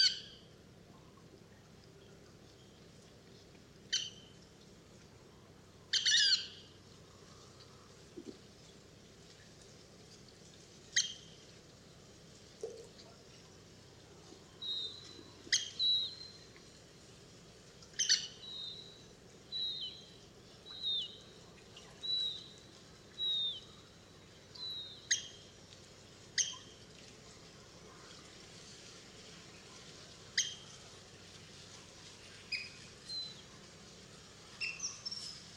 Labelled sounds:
Water Rail (Rallus aquaticus)